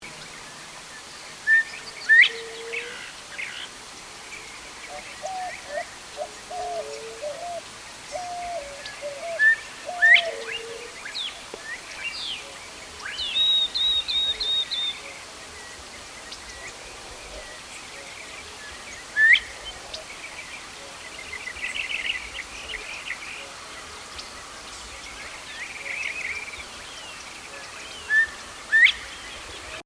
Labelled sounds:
Yucatan Bobwhite (Colinus nigrogularis)
- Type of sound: song
- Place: Rio Lagartos, Yucatán, Mexico
- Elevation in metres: 10
- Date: 2014-02-18 06:30